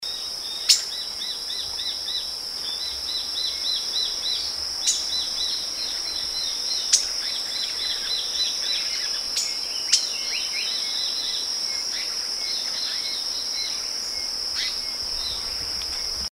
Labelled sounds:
White-bellied Crested Flycatcher (Elminia albiventris)
- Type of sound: call
- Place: Lake Awing, Bamenda Highlands, Cameroon
- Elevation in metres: 1300
- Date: 2012-04-06
- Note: two birds moving with a small bird party on a slope just above the lake